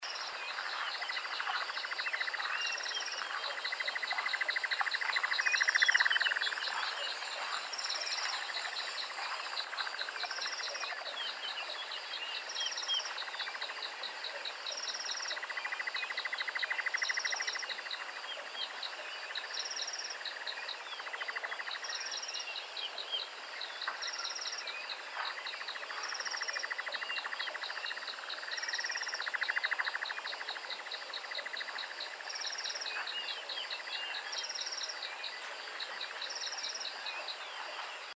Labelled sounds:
Square-tailed Nightjar (Caprimulgus fossii)
- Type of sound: song
- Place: Queen Elizabeth National Park, Bushenyi, Western Region, Uganda
- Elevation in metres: 950
- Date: 2015-03-03 05:25
- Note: Presumably same individual as in XC252067. Habitat: shrubland